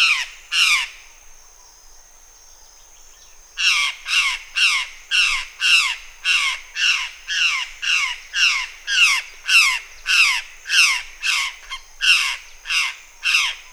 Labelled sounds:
Curl-crested Jay (Cyanocorax cristatellus)
- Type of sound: canto